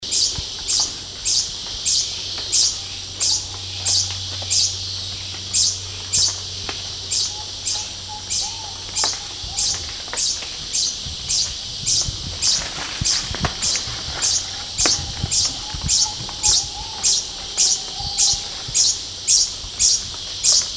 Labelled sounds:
Long-billed Hermit (Phaethornis longirostris)
- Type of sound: song
- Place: La Selva Biological Station, Sarapiqui, Heredia, Costa Rica
- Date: 2010-07-13 7:44